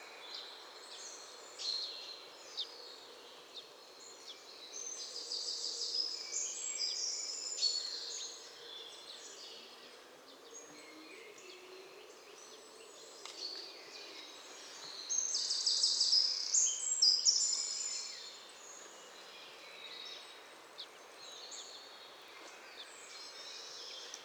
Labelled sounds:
Lesser Redpoll (Acanthis cabaret)
- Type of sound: flight call
- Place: Gazeran, Yvelines, Île-de-France, France
- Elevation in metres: 180
- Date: 2021-01-30 09:00